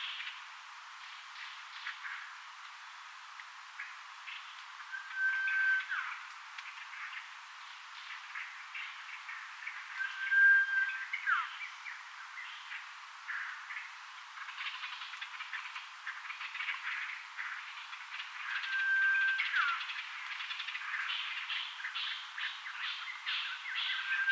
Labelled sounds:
Brown Illadopsis (Illadopsis fulvescens)
- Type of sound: song